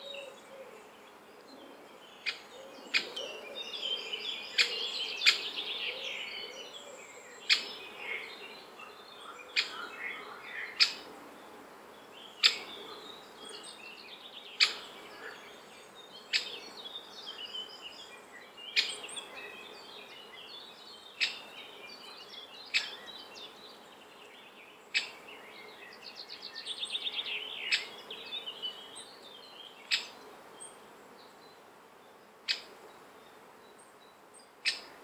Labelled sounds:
Great Spotted Woodpecker (Dendrocopos major)
- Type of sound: alarm call